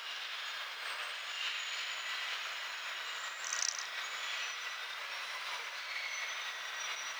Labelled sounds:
Mistle Thrush (Turdus viscivorus)
- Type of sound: nocturnal flight call
- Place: Plaça Vila VNG - Catalunya, Spain
- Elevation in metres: 20
- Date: 2023-10-25 07:25